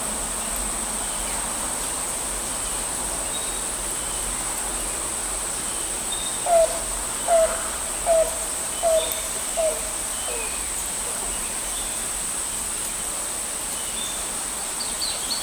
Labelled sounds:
Yellow-billed Cuckoo (Coccyzus americanus)
- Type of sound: call